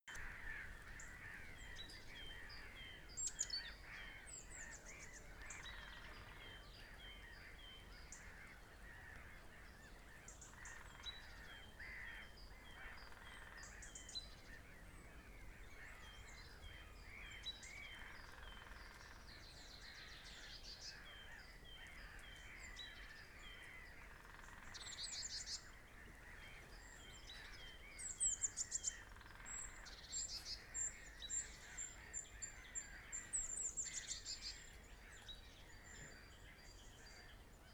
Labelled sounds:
Black-headed Gull (Chroicocephalus ridibundus)
- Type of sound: call, flight call
- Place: Bratislava, Bratislava IV, Bratislava Region, Slovakia
- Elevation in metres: 140
- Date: 2022-03-26 10:40